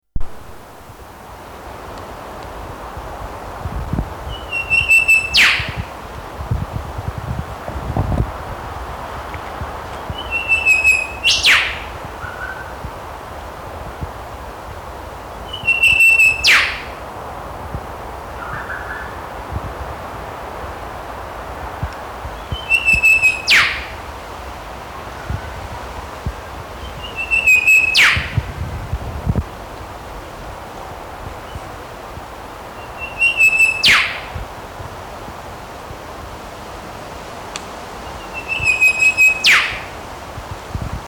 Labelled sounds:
Tongan Whistler (Pachycephala jacquinoti)
- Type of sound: song
- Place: 'Onetale Beach', Longomapu Village, Vava'u Island, Tonga
- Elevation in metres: 5
- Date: 2010-09-11
- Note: Male - response to playback